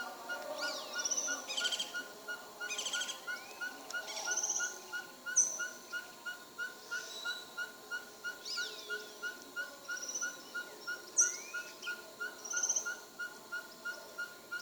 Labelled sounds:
Ferruginous Pygmy Owl (Glaucidium brasilianum)
- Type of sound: call